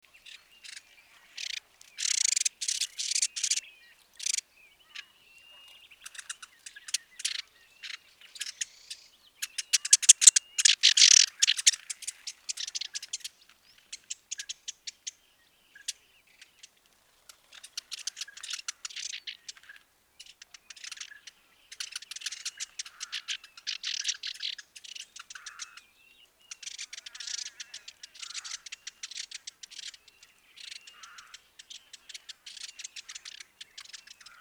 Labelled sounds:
Buff-bellied Warbler (Phyllolais pulchella)
- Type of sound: call
- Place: Awash National Park, Ethiopia
- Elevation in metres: 1000
- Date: 2014-12-24 07:40
- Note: calls from a small flock of birds moving at mid-height through dense thornscrub, in response to playback